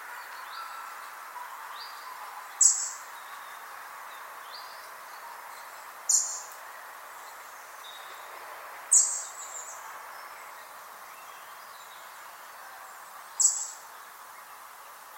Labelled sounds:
European Robin (Erithacus rubecula)